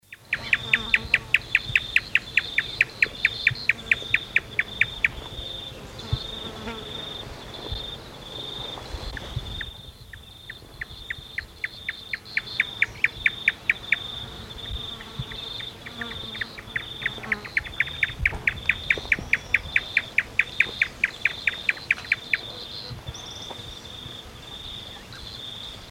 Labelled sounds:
Maranon Crescentchest (Melanopareia maranonica)
- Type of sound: song
- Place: Zamora-Chinchipe: SE Zumba: turnoff to Chito on La Chonta - El Chorro road, Ecuador
- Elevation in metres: 1150
- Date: 2003-01-06 10:45